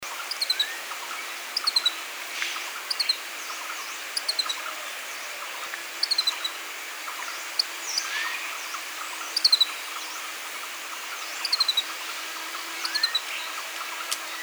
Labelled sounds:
Vietnamese Greenfinch (Chloris monguilloti)
- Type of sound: call
- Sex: male
- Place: Ta Nung Valley, Da Lat, Vietnam
- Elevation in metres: 1200
- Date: 2014-03-07 10:35
- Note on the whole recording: Same male as on XC201078, XC201080, XC201082, XC201083